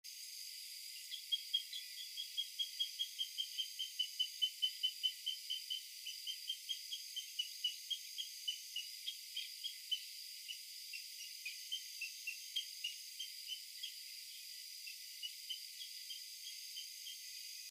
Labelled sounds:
Water Rail (Rallus aquaticus)
- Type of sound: call
- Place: brazo del este, sevilla, andalucía, Spain
- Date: 2016-08-13